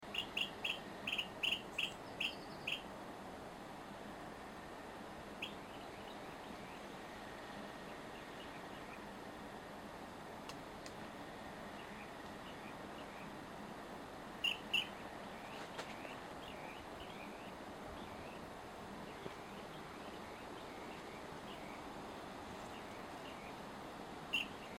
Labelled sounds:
Rainbow Bee-eater (Merops ornatus)
- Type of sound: call
- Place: Seal Rocks, Great Lakes Council, New South Wales, Australia
- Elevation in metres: 20
- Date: 2017-01-04 14:00
- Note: Several birds calling from trees on a headland